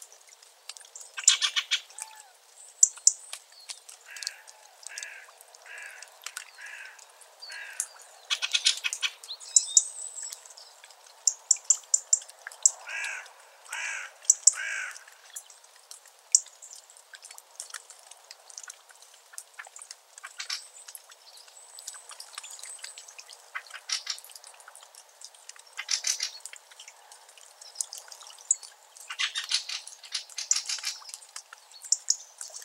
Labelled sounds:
Fieldfare (Turdus pilaris)
- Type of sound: call